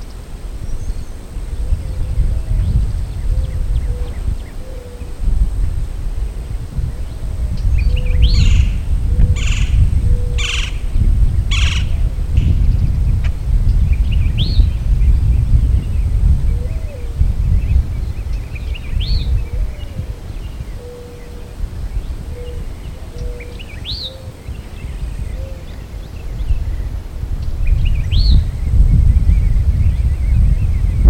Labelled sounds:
White-eyed Vireo (Vireo griseus)
- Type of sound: song